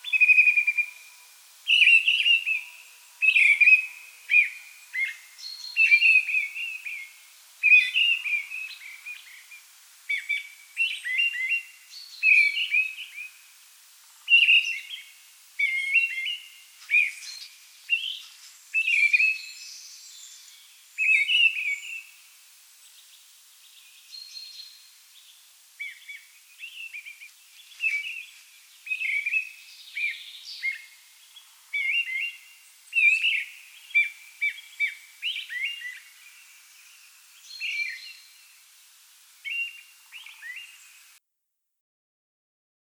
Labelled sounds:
Mistle Thrush (Turdus viscivorus)
- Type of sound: song